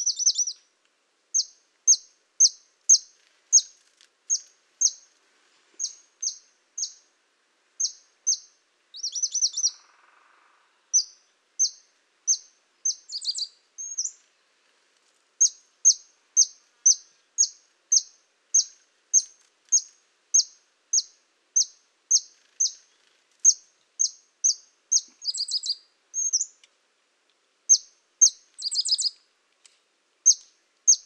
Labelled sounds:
Yellow-bellied Fantail (Chelidorhynx hypoxanthus)
- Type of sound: song and call